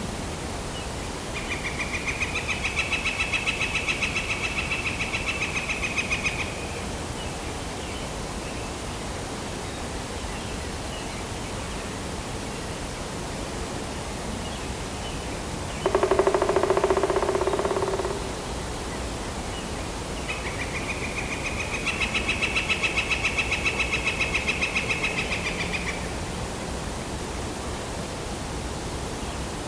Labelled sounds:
Pileated Woodpecker (Dryocopus pileatus)